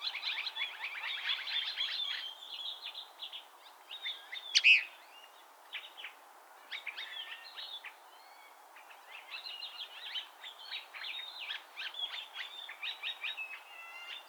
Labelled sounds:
Cassin's Kingbird (Tyrannus vociferans)
- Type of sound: call